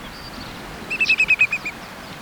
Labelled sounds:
Eurasian Whimbrel (Numenius phaeopus)
- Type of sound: flight call
- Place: Gedser Odde, Gedser Point, most southern point of Scandinavia, Denmark
- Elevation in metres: 8
- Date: 2014-07-19 04:58